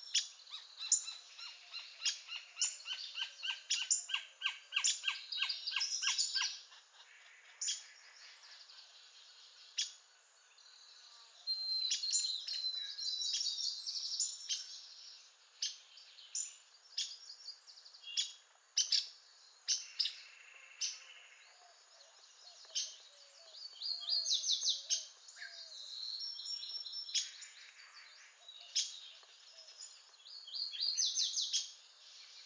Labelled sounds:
Ladder-backed Woodpecker (Dryobates scalaris)
- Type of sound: call